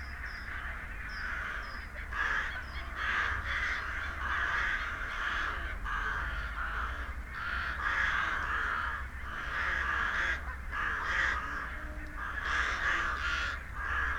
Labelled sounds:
Rook (Corvus frugilegus)